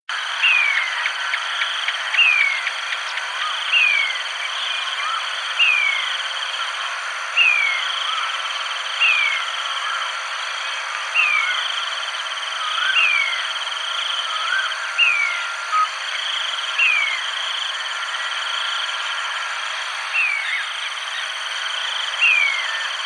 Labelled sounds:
King Quail (Synoicus chinensis)
- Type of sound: song
- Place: Kranji Marshes, Singapore
- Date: 2019-12-28 07:57